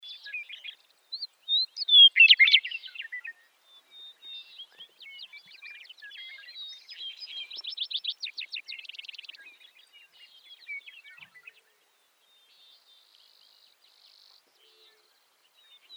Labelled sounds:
Western Meadowlark (Sturnella neglecta)
- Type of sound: call, song
- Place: Grasslands National Park of Canada (near Val Marie), Division No. 4, Saskatchewan, Canada
- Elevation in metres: 800
- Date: 2014-06-06 21:04
- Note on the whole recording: at least three birds singing after sunset